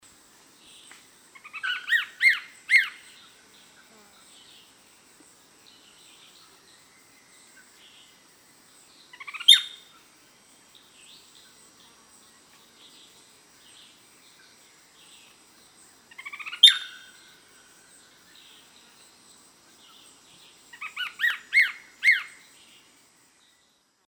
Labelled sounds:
Greyish Mourner (Rhytipterna simplex)
- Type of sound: song
- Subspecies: simplex
- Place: Ubatuba, SP. Folha Seca, Brazil
- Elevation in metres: 30
- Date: 2001-09-09 09:05
- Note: Humid forest on the foothills of the Serra do Mar - same bird as recorded in XC319689 and XC319691